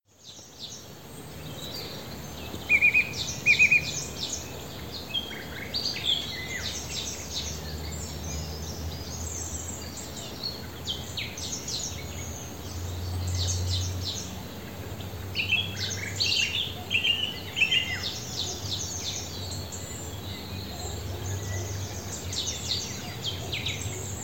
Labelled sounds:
Song Thrush (Turdus philomelos)
- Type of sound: song
- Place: Cuenca Alta del Manzanares (near Soto del Real), Madrid, Comunidad de Madrid, Spain
- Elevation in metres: 900
- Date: 2020-05-18 9:09